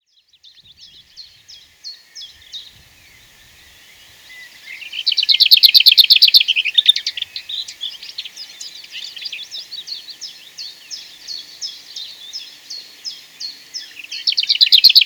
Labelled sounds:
Lesser Whitethroat (Curruca curruca)
- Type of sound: song
- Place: Viborg, Viborg Municipality, Central Denmark Region, Denmark
- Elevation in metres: 40
- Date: 2022-05-15 15:18